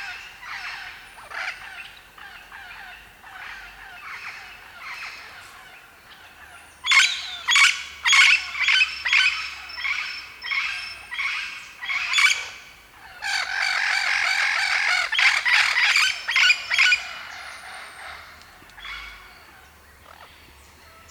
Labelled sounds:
Orange-winged Amazon (Amazona amazonica)
- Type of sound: song